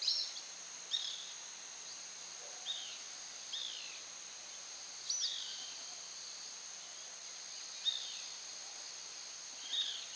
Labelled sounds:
White Woodpecker (Melanerpes candidus)
- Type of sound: song